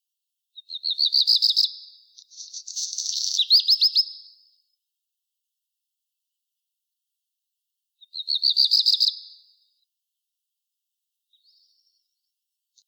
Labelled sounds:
Black Redstart (Phoenicurus ochruros)
- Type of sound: song